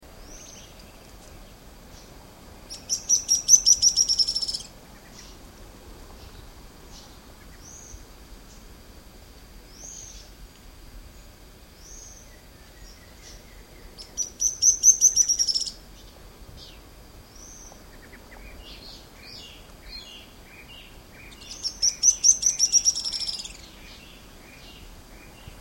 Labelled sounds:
Grey-headed Spinetail (Cranioleuca semicinerea)
- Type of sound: song
- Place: Arajara Park, Crato, Ceará, Brazil
- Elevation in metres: 950
- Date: 2014-01-20 09:30